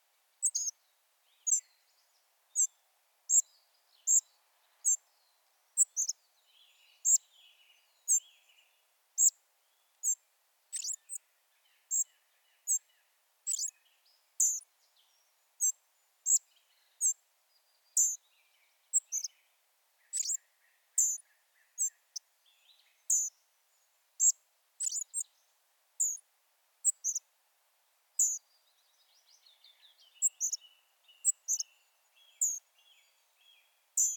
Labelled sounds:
Spotted Flycatcher (Muscicapa striata)
- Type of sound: song